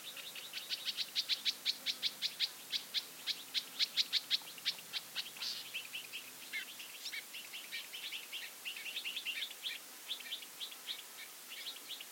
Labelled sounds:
Bewick's Wren (Thryomanes bewickii)